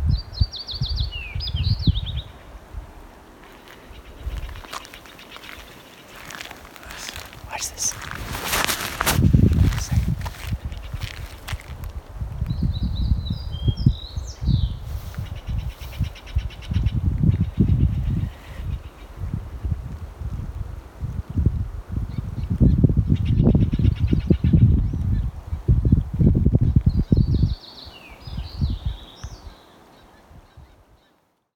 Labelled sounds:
Slate-colored Fox Sparrow (Passerella schistacea)
- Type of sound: song